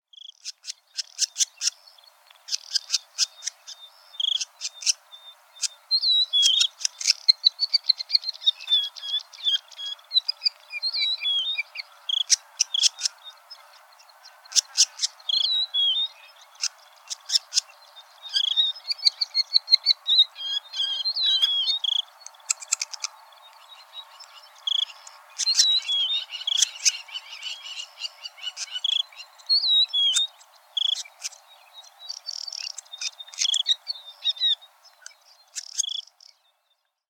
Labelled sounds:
Desert Cisticola (Cisticola aridulus)
- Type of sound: call
- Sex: male
- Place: City of Matlosana (near Klerksdorp), Southern DC, North West, South Africa
- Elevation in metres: 1400
- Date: 2021-01-20 08:00
- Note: Bird sat on fence making these calls. In open, fallow lands